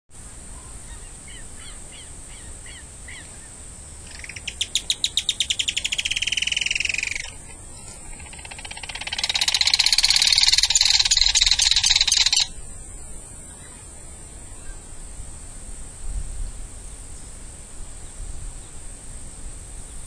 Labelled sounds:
Curve-billed Reedhaunter (Limnornis curvirostris)
- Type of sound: song
- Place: Bañado de los Indios -Rocha, Uruguay
- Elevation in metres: 20
- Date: 2017-02-20 19:00